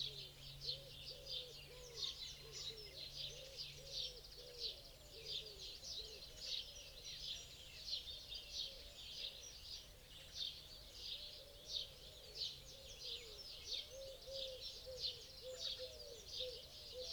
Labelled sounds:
Eurasian Collared Dove (Streptopelia decaocto)
- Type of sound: call